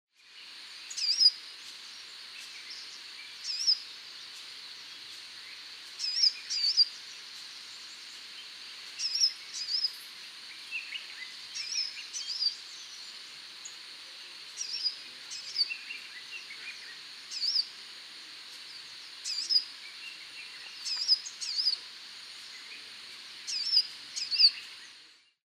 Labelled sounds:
Collared Sunbird (Hedydipna collaris)